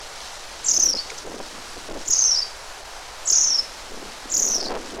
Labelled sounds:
Mountain Wren (Troglodytes solstitialis)
- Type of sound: call
- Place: Dinira National Park, Lara, Venezuela
- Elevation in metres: 2400
- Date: 2000-07-23 09:00
- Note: ID certainty 100%. (Archiv. tape 111 side B track 22 seq. A)